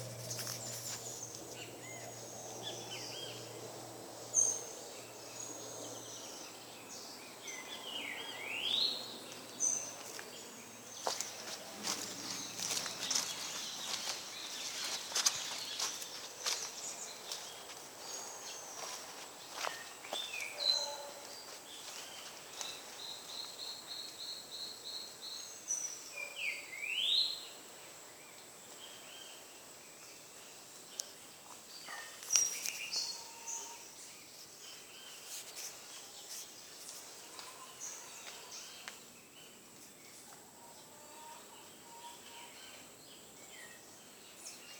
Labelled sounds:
Cinnamon-bellied Saltator (Saltator grandis)
- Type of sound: call, song
- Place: Bocas Birders Cabin, Panama
- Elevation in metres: 3
- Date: 2013-12-06 08:30